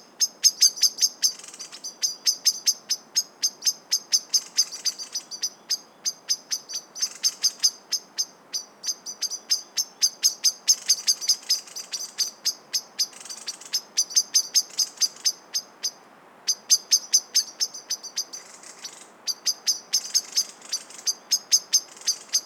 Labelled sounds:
Common Blackbird (Turdus merula)